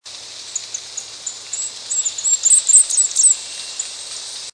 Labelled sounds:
Western Spindalis (Spindalis zena)
- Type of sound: song
- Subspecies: pretrei
- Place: Cuevas de los Portales, Pinar del Rio, Cuba
- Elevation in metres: 130
- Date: 2011-03-30 10:00